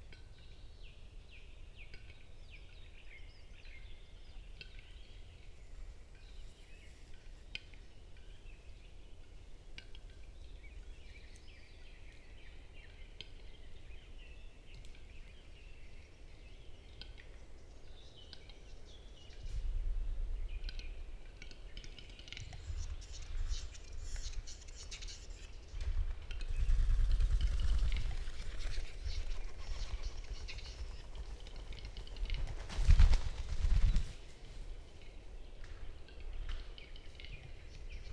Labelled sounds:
Western Capercaillie (Tetrao urogallus)
- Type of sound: song